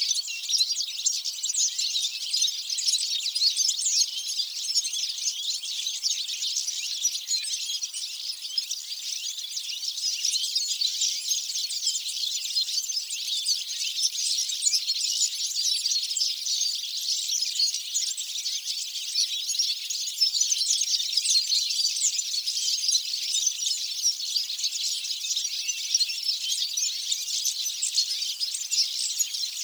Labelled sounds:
European Goldfinch (Carduelis carduelis)